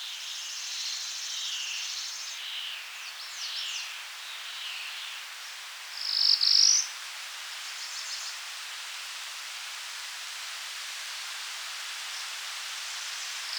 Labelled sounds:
Cerulean Warbler (Setophaga cerulea)
- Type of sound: song